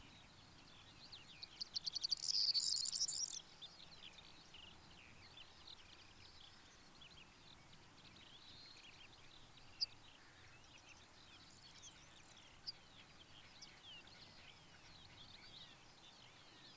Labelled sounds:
Corn Bunting (Emberiza calandra)
- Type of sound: call, song
- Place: Marshfield, South Gloucestershire, England, United Kingdom
- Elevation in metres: 170
- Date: 2020-05-09 08:08
- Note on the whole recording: A Corn Bunting singing from a small area of scrub in arable farmland on a glorious warm morning. Recorded with an Olympus LS-12 and Sennheiser ME66 handheld. Edited to remove some wind and handling noise